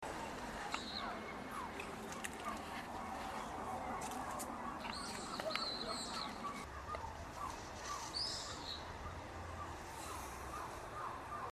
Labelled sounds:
Pallid Swift (Apus pallidus)
- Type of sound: flight call
- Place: Praia Dona Ana (near Lagos), Faro, Portugal
- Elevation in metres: 0
- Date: 2019-08-15 20:29